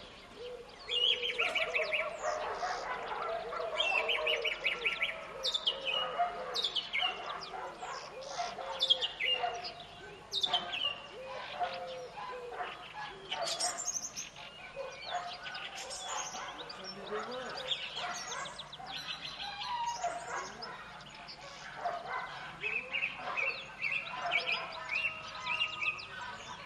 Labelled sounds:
Song Thrush (Turdus philomelos)
- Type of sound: song